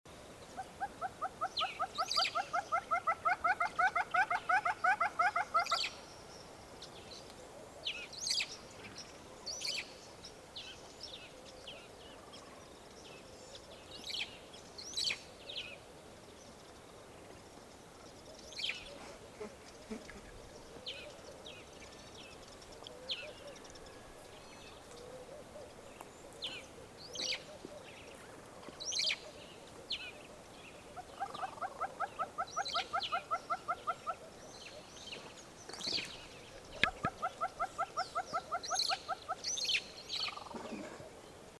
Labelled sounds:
Northern Red-billed Hornbill (Tockus erythrorhynchus)
- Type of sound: call
- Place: East Shewa, Oromia, Ethiopia
- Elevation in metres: 1600
- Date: 2015-01-12 07:20